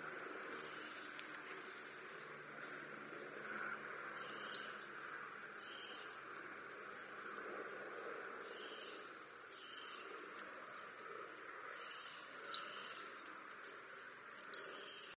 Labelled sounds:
European Robin (Erithacus rubecula)
- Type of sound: call